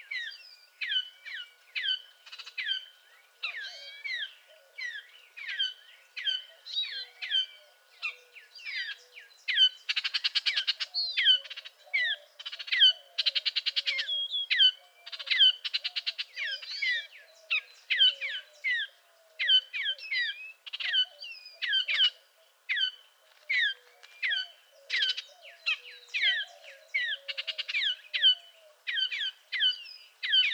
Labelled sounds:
Bullock's Oriole (Icterus bullockii)
- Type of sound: call